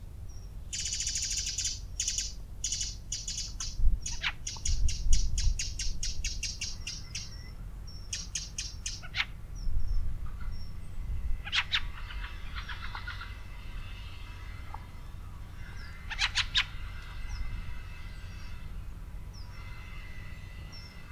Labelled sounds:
Fieldfare (Turdus pilaris)